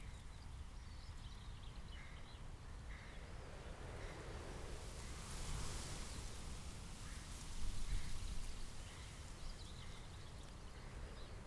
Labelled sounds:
Common Whitethroat (Curruca communis)
- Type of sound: song